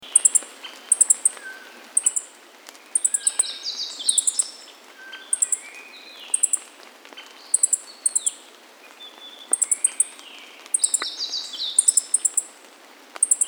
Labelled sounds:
Meadow Bunting (Emberiza cioides)
- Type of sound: call
- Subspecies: ciopsis
- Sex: male
- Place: northern slope of Mt Fuji, (Subaru Road), Fujikawaguchiko, Yamanashi Prefecture, Japan
- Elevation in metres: 1100
- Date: 2013-06-27 05:33